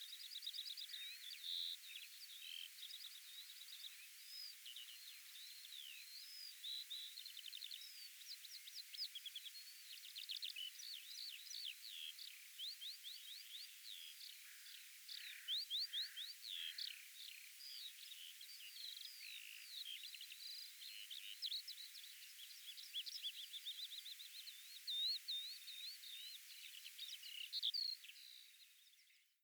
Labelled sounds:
Eurasian Skylark (Alauda arvensis)
- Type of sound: song